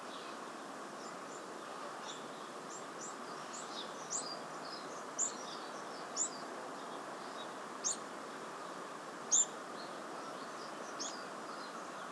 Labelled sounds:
European Rock Pipit (Anthus petrosus)
- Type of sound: call, flight call
- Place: Knott End-on-Sea, Fylde, Lancashire, England, United Kingdom
- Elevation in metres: 0
- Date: 2018-02-23 07:58